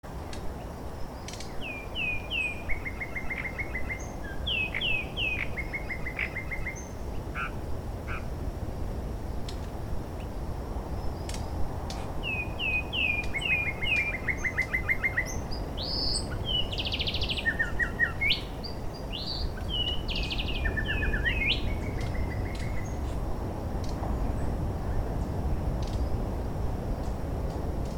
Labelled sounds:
Banded Wren (Thryophilus pleurostictus)
- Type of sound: song
- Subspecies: ravus
- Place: Santa Rosa NP, Guanacaste, Costa Rica
- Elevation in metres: 130
- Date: 2017-01-22 06:00